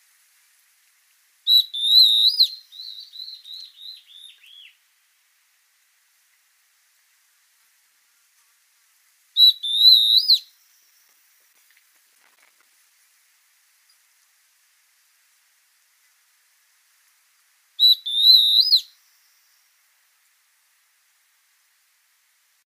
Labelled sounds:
Stripe-backed Antbird (Myrmorchilus strigilatus)
- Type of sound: song